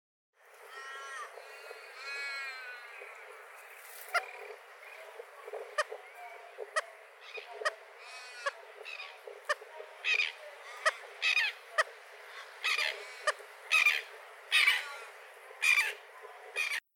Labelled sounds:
Bridled Tern (Onychoprion anaethetus)
- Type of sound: call
- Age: adult
- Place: Penguin Island, City of Rockingham, Western Australia, Australia
- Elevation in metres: 10
- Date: 2021-01-03 12:30
- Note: Recording not modified significantly, apart from some removal of background noise. One adult bird calling from a distance of perhaps 1-2m from the recordist. Weather very clear and warm, cloud cover <10%